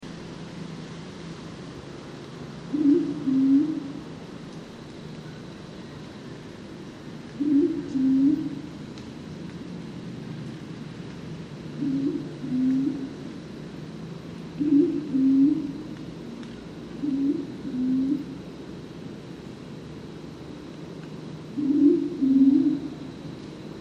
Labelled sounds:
Dark-backed Imperial Pigeon (Ducula lacernulata)
- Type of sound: song
- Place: Bali Botanical Gardens, Bali, Indonesia
- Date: 2009-07-10